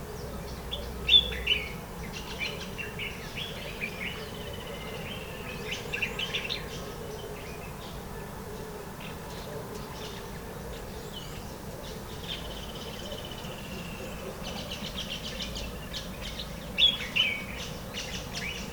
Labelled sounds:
Common Bulbul (Pycnonotus barbatus)